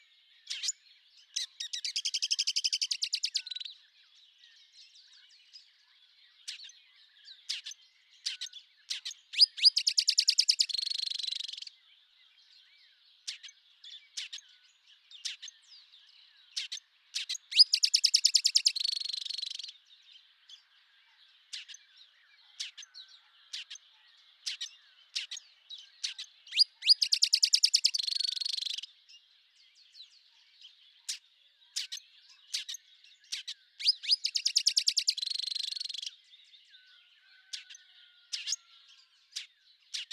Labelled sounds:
White-throated Towhee (Melozone albicollis)
- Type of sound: song
- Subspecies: albicollis
- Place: Oaxaca, San Augustin Etla, terreno de Golf, Mexico
- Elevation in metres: 1700
- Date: 2020-05-07 06:30